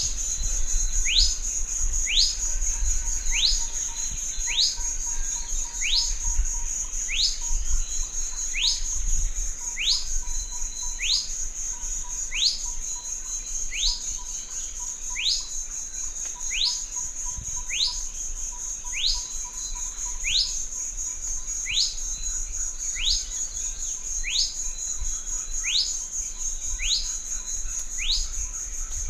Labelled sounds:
White-tailed Warbler (Poliolais lopezi)
- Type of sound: song